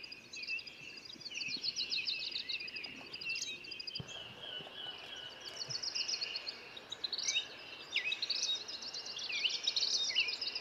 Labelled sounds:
Vermilion Flycatcher (Pyrocephalus obscurus)
- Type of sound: dawn song